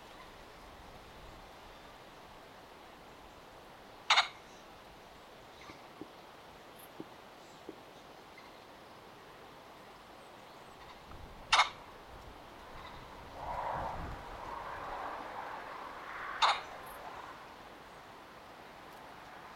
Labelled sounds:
Common Pheasant (Phasianus colchicus)
- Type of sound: call